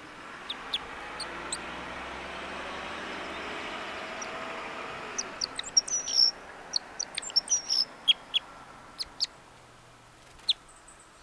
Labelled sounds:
Red Crossbill (Loxia curvirostra)